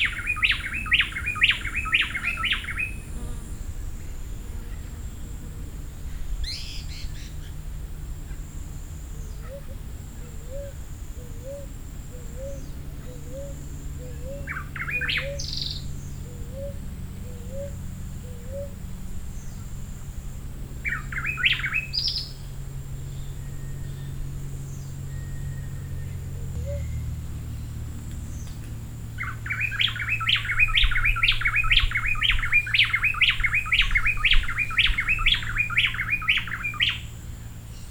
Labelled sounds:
Buff-breasted Wren (Cantorchilus leucotis)
- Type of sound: song